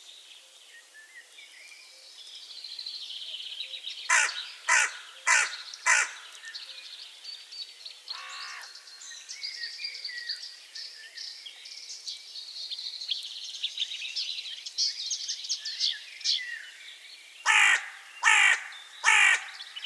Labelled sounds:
Hooded Crow (Corvus cornix)
- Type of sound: call